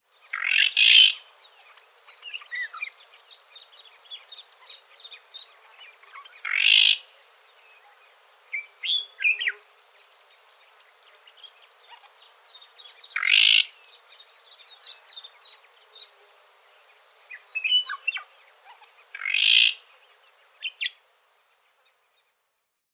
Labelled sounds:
Crimson-breasted Shrike (Laniarius atrococcineus)
- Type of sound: alarm call
- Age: adult
- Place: City of Matlosana (near Hartbeesfontein), Southern DC, North West, South Africa
- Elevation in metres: 1400
- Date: 2022-03-01 16:00
- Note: Calling from acacia thorn tree thicket